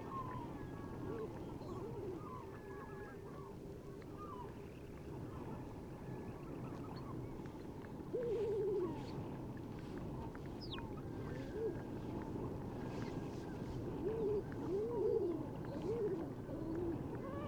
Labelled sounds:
King Eider (Somateria spectabilis)
- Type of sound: song